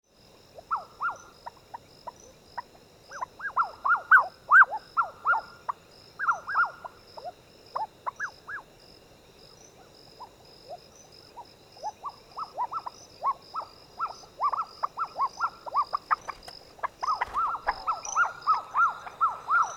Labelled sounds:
Freckled Nightjar (Caprimulgus tristigma)
- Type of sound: call, song
- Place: Mutinondo Wilderness area, Northern Province, Zambia
- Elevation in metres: 1500
- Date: 2023-02-05